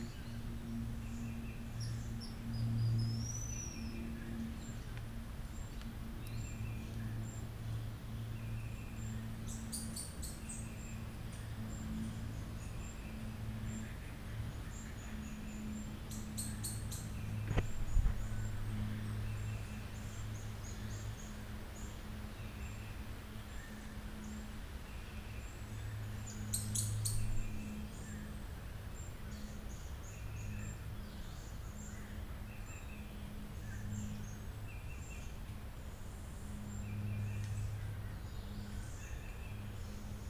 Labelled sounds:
Red-capped Manakin (Ceratopipra mentalis)
- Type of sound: song
- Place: Pipeline Road, Soberania National Park, Panama
- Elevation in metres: 70
- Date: 2017-03-03 08:46